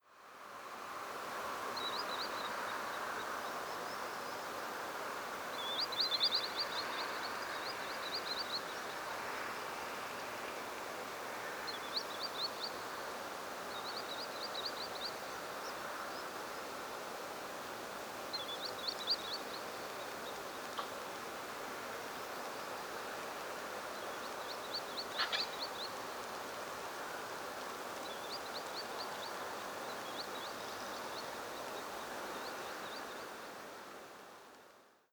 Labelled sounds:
Green Sandpiper (Tringa ochropus)
- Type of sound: nocturnal flight call
- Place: Tarnos, Landes, Nouvelle-Aquitaine, France
- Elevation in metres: 40
- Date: 2021-08-21 06:04